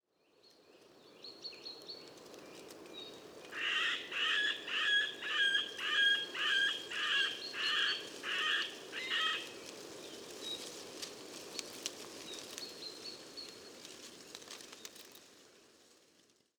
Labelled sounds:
Middle Spotted Woodpecker (Dendrocoptes medius)
- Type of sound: call
- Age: adult
- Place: Valle del Liébana, Spain
- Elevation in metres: 850
- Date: 2024-03-13 14:30
- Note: Middle spotted woodpecker,s calls within its breeding territory, a mountain beech forest